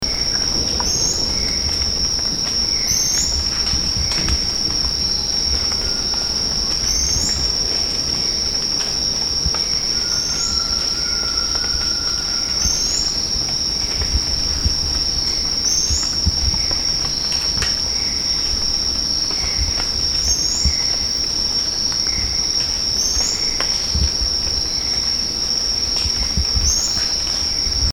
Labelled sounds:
Hook-billed Hermit (Glaucis dohrnii)
- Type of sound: call, song
- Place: RPPN Estação Veracel, Porto Seguro-BA, Bahia, Brazil
- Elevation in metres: 80
- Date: 2022-07-01 07:00